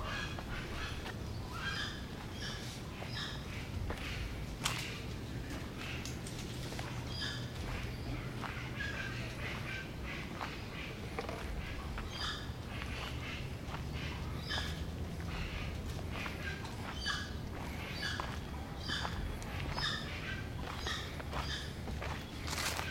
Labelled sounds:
Plain Chachalaca (Ortalis vetula)